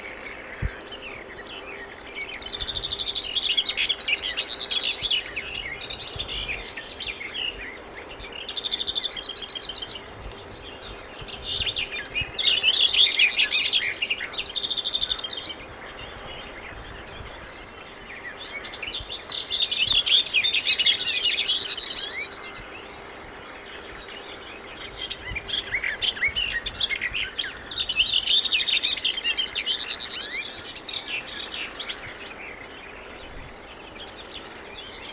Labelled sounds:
Yellowhammer (Emberiza citrinella)
- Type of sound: song